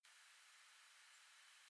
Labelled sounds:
Chipping Sparrow (Spizella passerina)
- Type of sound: nocturnal flight call
- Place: Pittsburgh, Allegheny County, Pennsylvania, United States
- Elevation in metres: 280
- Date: 2020-04-29 01:30